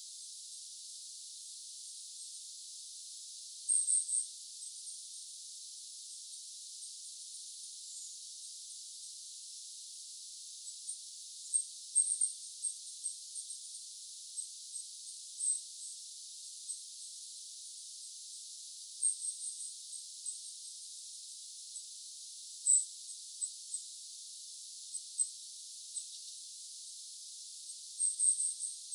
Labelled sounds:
Goldcrest (Regulus regulus)
- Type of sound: call